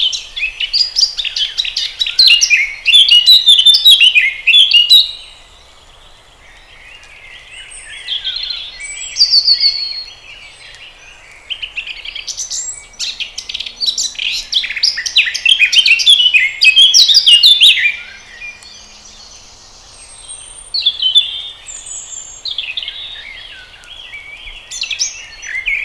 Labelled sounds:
Eurasian Blackcap (Sylvia atricapilla)
- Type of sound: song